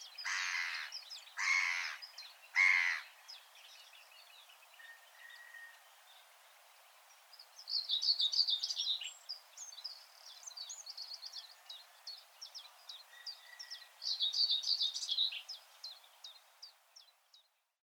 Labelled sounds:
Common Whitethroat (Curruca communis)